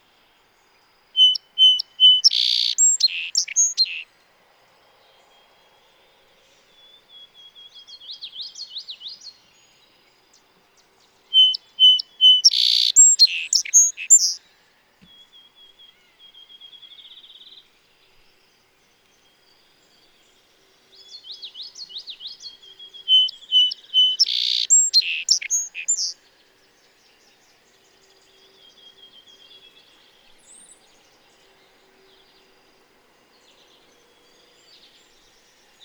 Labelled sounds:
Song Sparrow (Melospiza melodia)
- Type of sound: song